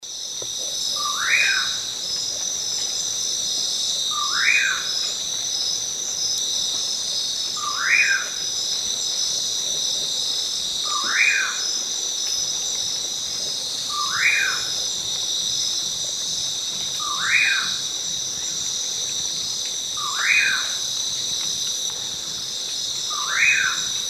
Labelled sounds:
Pauraque (Nyctidromus albicollis)
- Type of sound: call, song
- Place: El Rio Morichal Largo, Venezuela
- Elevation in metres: 100
- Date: 2007-04-28 20:00
- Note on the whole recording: Moriche Palm grove north of river coordinates